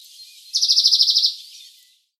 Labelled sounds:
Eastern Bonelli's Warbler (Phylloscopus orientalis)
- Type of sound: song
- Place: Lesbos Prefecture, North Aegean, Egeo, Greece
- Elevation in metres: 550
- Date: 2014-04-28 16:00